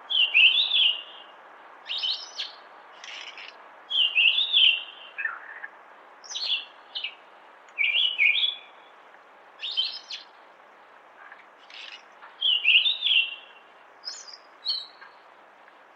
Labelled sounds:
Mocking Cliff Chat (Thamnolaea cinnamomeiventris)
- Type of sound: song